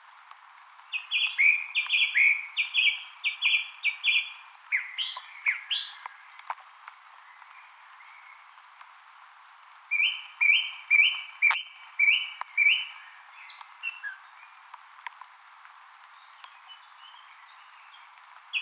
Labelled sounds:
Song Thrush (Turdus philomelos)
- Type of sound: song